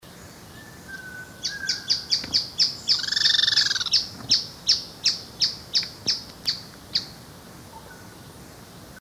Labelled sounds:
Striped Treehunter (Thripadectes holostictus)
- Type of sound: song
- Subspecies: striatidorsus
- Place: Pichincha: Tandayapa ridge 3 km SSW Tandayapa, Ecuador
- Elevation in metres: 2150
- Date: 1997-12-28 07:32